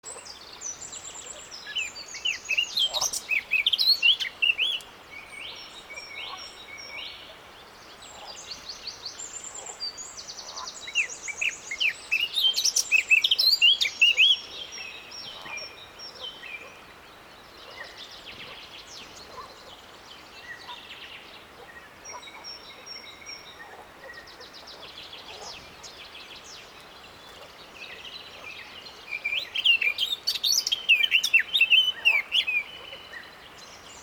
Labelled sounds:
Eurasian Blackcap (Sylvia atricapilla)
- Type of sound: song
- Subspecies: dammholzi
- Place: Sym, Astara, Azerbaijan
- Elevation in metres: 500
- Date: 2019-04-17 08:00